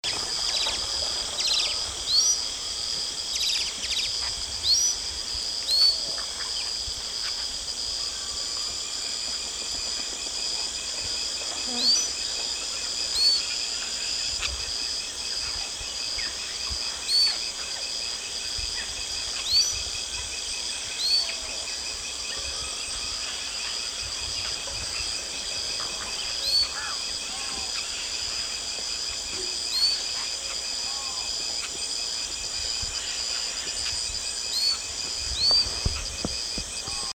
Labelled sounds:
White-browed Purpletuft (Iodopleura isabellae)
- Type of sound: call, song
- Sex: male
- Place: Ramal do Noca, Rio Branco, Acre, Brazil
- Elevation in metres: 200
- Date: 2018-08-22 11:00